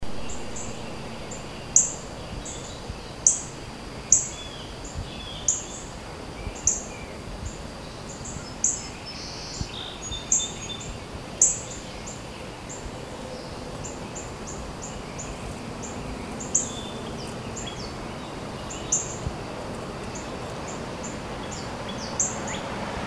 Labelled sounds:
Northern Cardinal (Cardinalis cardinalis)
- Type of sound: call
- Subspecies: cardinalis
- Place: Knoxville, Tennessee, United States
- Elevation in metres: 100
- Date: 2010-05-12
- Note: Female close to nest